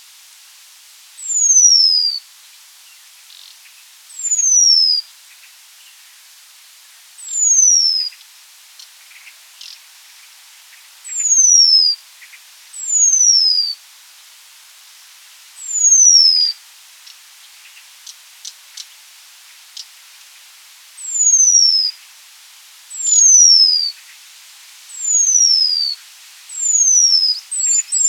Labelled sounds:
Chinese Penduline Tit (Remiz consobrinus)
- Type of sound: song